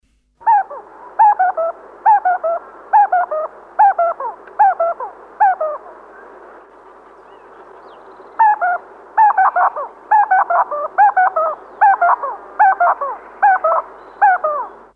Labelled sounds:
White-throated Tapaculo (Scelorchilus albicollis)
- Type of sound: song
- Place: Region Metropolitana, Chile